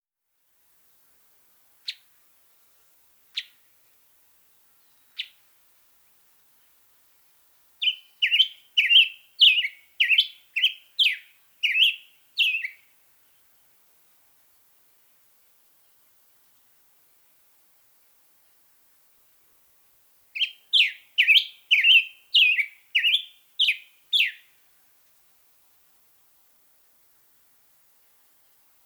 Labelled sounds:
Hepatic Tanager (Piranga hepatica)
- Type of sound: call, song
- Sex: male
- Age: adult
- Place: Madera Canyon area, AZ, United States
- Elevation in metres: 1500
- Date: 2022-05-05 07:40